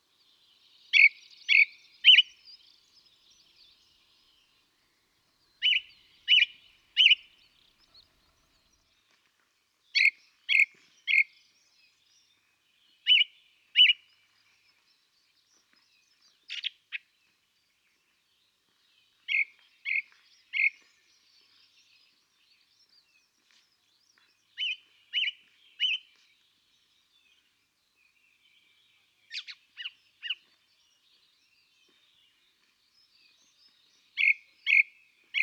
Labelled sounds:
Ring Ouzel (Turdus torquatus)
- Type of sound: song